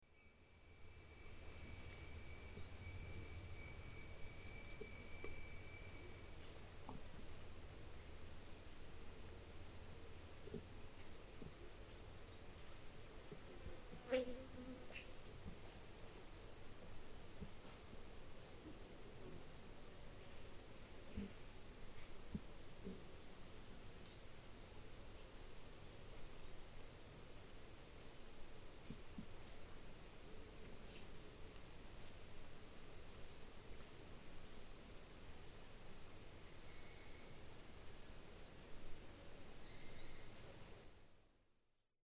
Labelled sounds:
Bar-breasted Piculet (Picumnus aurifrons)
- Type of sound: song
- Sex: male
- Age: adult
- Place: Parauapebas, Pará, Brazil
- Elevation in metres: 240
- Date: 2022-06-24 10:12
- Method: in the hand